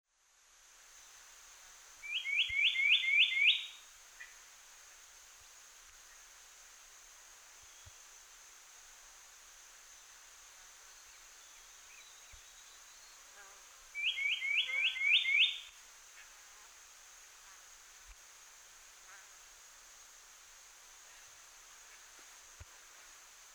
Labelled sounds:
Fraser's Rufous Thrush (Stizorhina fraseri)
- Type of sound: song
- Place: Sempaya, Semuliki National Park, Bundibugyo, Western Region, Uganda
- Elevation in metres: 700
- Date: 2015-03-08 11:55